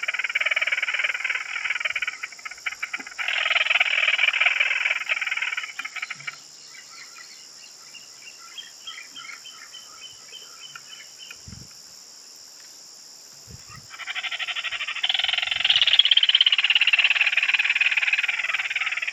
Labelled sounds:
Grey-breasted Crake (Laterallus exilis)
- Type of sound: song